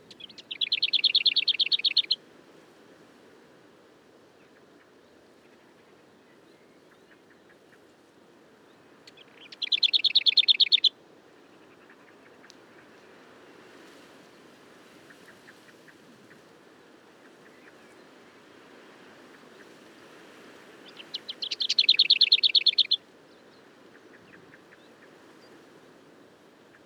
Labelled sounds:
Lesser Whitethroat (Curruca curruca)
- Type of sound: song